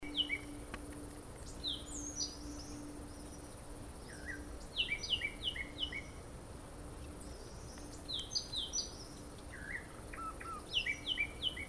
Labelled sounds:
Blue-and-white Mockingbird (Melanotis hypoleucus)
- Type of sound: song
- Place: Montaña de Izopo, Sector Las Moras, Honduras
- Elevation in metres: 1400
- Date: 2015-07-28 17:00